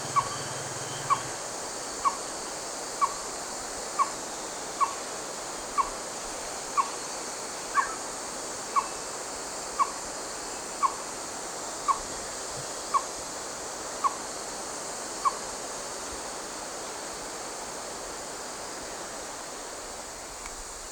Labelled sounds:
Green Barbet (Stactolaema olivacea)
- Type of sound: call
- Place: Amani Mountain Reserve, Tanga, Tanzania
- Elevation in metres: 1100
- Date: 2019-04-05 10:00
- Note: not sure if it is the song or the call